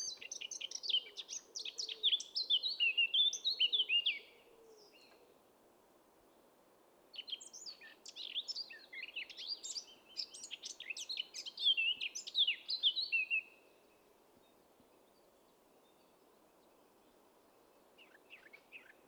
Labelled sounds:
Eurasian Blackcap (Sylvia atricapilla)
- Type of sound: song